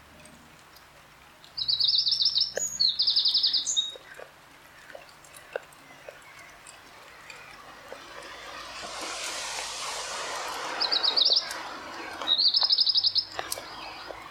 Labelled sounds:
Common Redstart (Phoenicurus phoenicurus)